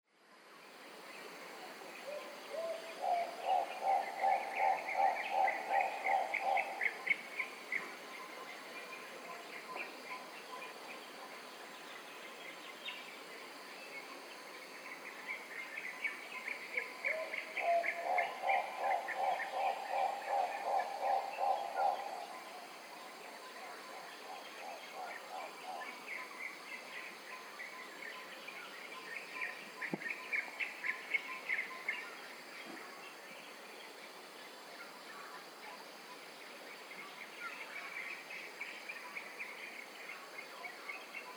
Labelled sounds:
Black-billed Turaco (Tauraco schuettii)
- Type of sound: song
- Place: Mubwindi trail, Ruhija, Bwindi Impenetrable Forest, Uganda
- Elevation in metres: 2200
- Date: 2015-02-27 09:56